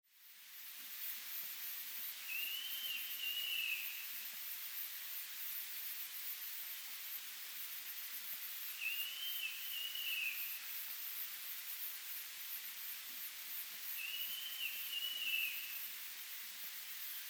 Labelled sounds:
Montane Nightjar (Caprimulgus poliocephalus)
- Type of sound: song
- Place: Rubanda, Kabale, Western Region, Uganda
- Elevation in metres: 2400
- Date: 2015-02-26 05:30
- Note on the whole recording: Habitat: garden, fields, primary montane forest